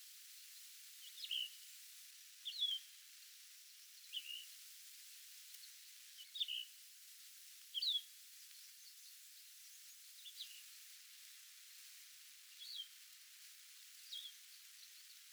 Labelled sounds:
Cassin's Vireo (Vireo cassinii)
- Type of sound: song